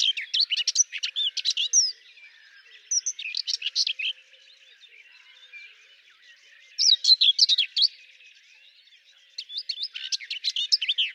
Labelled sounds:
Common Whitethroat (Curruca communis)
- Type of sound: song